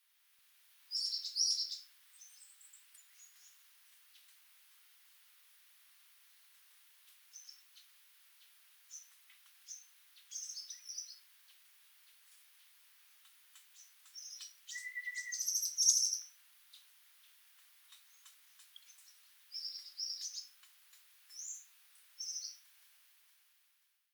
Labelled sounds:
Bar-winged Flycatcher-shrike (Hemipus picatus)
- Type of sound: call
- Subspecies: capitalis
- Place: Muang Feuang, Vientiane Province, Laos
- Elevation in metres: 240
- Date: 2022-02-05 08:30
- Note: At least one bird calling while perched on top of tree/bamboo. Ssp. based on capitalis occurring in northern Laos